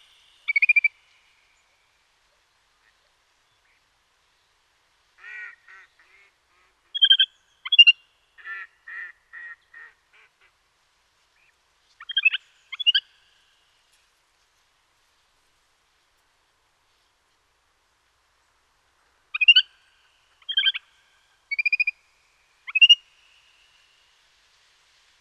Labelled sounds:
Little Grebe (Tachybaptus ruficollis)
- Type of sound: alarm call